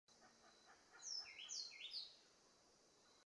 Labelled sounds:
Rusty Thicketbird (Cincloramphus rubiginosus)
- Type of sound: song
- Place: Kilu Ridge, Kimbe Bay, New Britain, Papua New Guinea
- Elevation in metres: 140
- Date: 2009-08-21 17:30
- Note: the same bird as in XC38377